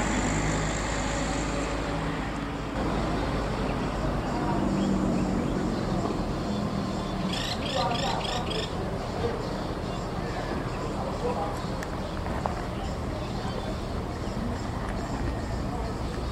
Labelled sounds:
African Grey Woodpecker (Dendropicos goertae)
- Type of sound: call